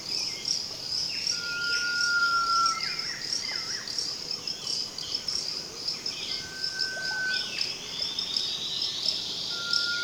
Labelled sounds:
Sunbittern (Eurypyga helias)
- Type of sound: song